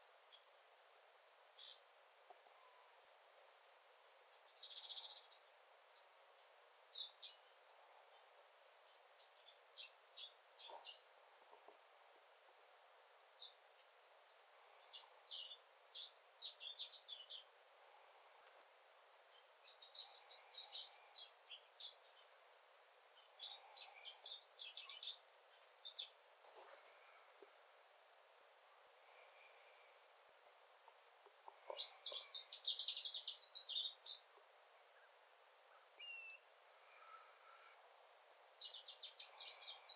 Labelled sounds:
Cetti's Warbler (Cettia cetti)
- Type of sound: song